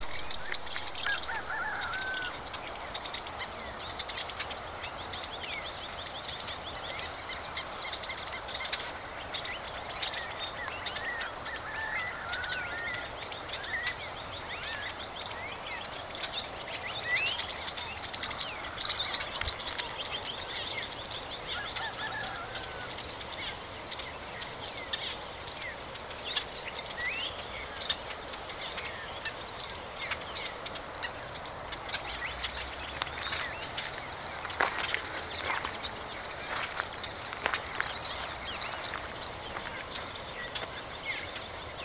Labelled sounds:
Green-rumped Parrotlet (Forpus passerinus)
- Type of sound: call, song
- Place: Bachaquero, Venezuela
- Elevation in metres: 15
- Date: 2011-03-15